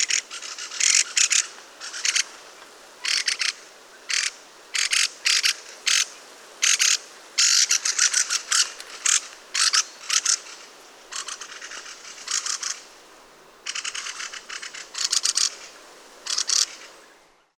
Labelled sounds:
Mistle Thrush (Turdus viscivorus)
- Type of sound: call